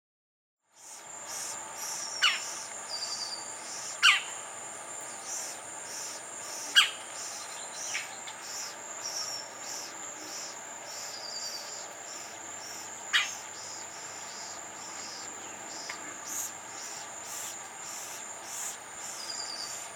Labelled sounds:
Red-bellied Woodpecker (Melanerpes carolinus)
- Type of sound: begging call, call
- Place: Anhinga Trail, Everglades National Park, Miami-Dade County, Florida, United States
- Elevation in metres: 0
- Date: 2014-07-04 17:40